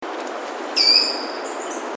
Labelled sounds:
Brown-banded Antpitta (Grallaria milleri)
- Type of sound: call
- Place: R. N. Rio Blanco, Caldas, Colombia
- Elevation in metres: 2600
- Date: 2007-12-29 07:00